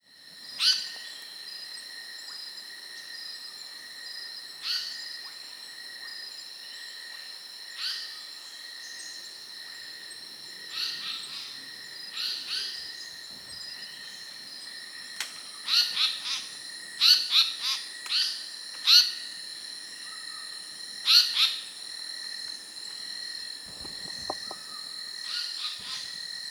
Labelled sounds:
Blyth's Paradise Flycatcher (Terpsiphone affinis)
- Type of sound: call
- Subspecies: affinis
- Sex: male
- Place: Kubah National Park, Frog Pond area, Sarawak, Malaysia
- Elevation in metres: 300
- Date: 2018-06-23 17:10
- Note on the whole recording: Male white morph. Female also present but not captured on audio